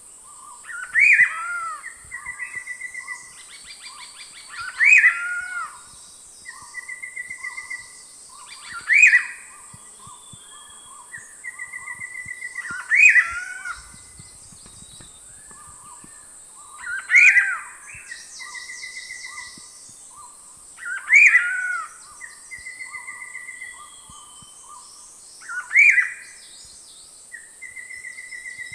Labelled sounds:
Silver-eared Laughingthrush (Trochalopteron melanostigma)